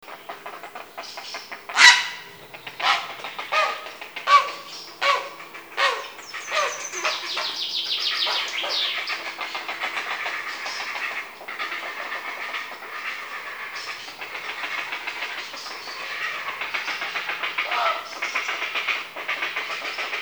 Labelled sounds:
Grey Heron (Ardea cinerea)
- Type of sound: call
- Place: Grünsink (near Hofstetten), Landsberg am Lech, Oberbayern, Bayern, Germany
- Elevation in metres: 650
- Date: 2015-06-21 19:28